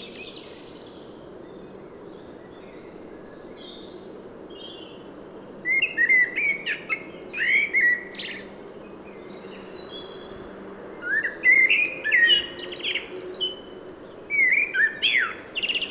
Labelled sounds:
Common Blackbird (Turdus merula)
- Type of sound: song